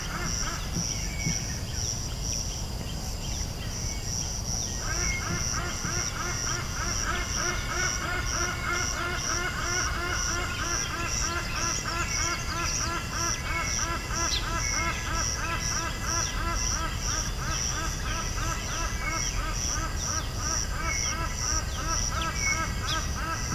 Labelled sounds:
Black-and-white-casqued Hornbill (Bycanistes subcylindricus)